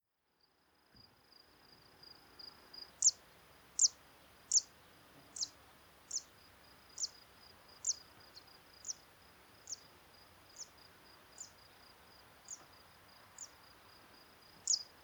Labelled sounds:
Zitting Cisticola (Cisticola juncidis)
- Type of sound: song
- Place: Achaia, Western Greece, Peloponnisos Dytiki Ellada ke Ionio, Greece
- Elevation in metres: 0
- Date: 2017-08-04 08:09